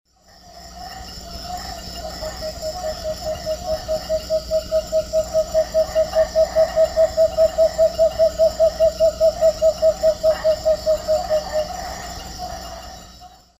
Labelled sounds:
Tawny-bellied Screech Owl (Megascops watsonii)
- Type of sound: song
- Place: Sucumbíos: 'La Selva Jungle Lodge', n bank Río Napo, Ecuador
- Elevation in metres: 220